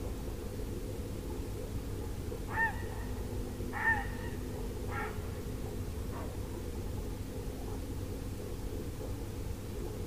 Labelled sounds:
Grey Heron (Ardea cinerea)
- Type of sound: call, flight call
- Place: Roosendaal, Roosendaal, Noord-Brabant, Netherlands
- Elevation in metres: 10
- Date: 2021-05-13 02:15